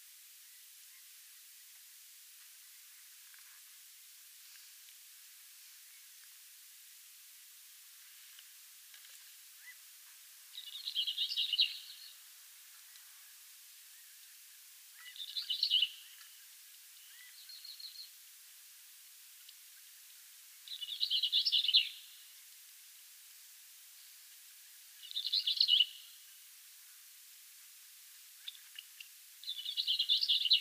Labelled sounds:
Bell's Vireo (Vireo bellii)
- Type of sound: song